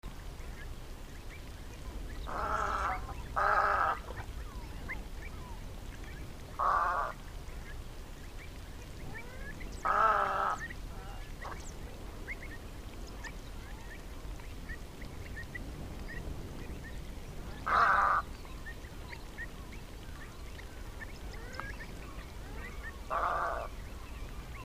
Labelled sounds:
Little Egret (Egretta garzetta)
- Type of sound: call
- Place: salinas de bonanza, sanlúcar de barrameda, cádiz, andalucía, Spain
- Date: 2016-06-18